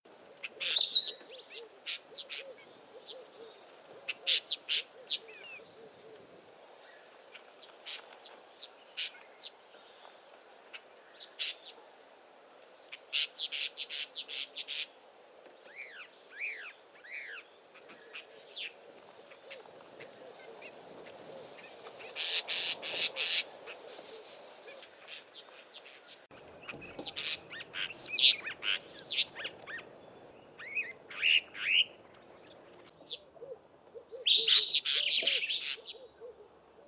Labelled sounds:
Southern Black Tit (Melaniparus niger)
- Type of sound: song
- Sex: male
- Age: adult
- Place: Makana Local Municipality (near Makhanda), Western District, Eastern Cape, South Africa
- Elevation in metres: 460
- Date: 2021-09-05 09:30
- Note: Male bird singing while foraging in Acacia trees near a stream in early Sprintime